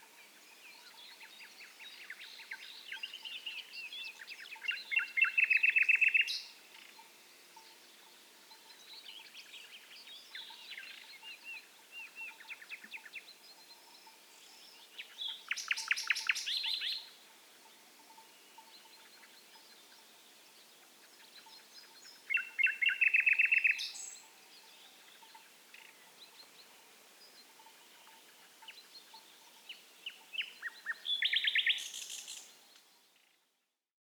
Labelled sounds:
Common Nightingale (Luscinia megarhynchos)
- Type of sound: song